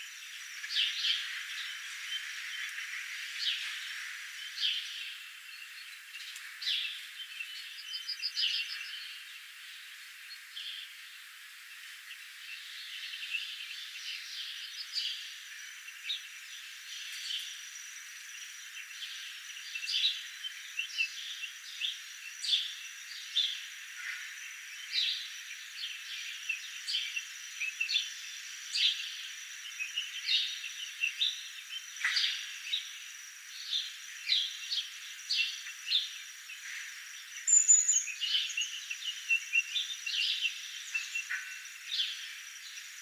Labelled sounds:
House Sparrow (Passer domesticus)